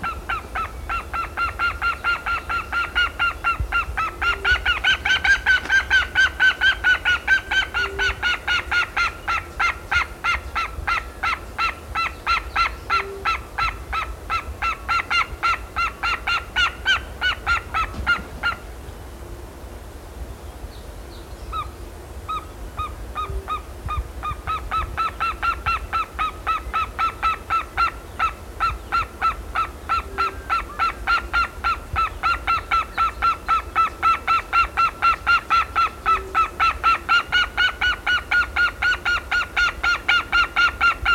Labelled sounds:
Bearded Guan (Penelope barbata)
- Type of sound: call